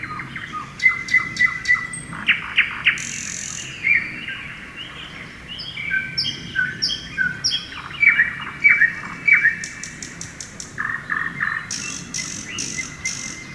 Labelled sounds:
Thrush Nightingale (Luscinia luscinia)
- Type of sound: song